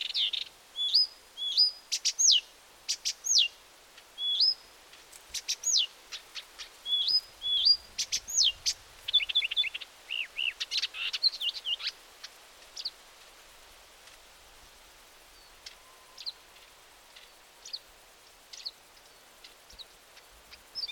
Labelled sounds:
Blyth's Reed Warbler (Acrocephalus dumetorum)